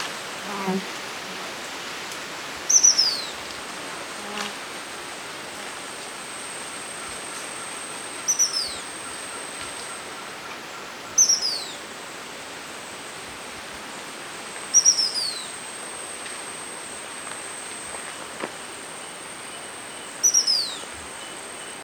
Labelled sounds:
Ruddy-tailed Flycatcher (Terenotriccus erythrurus)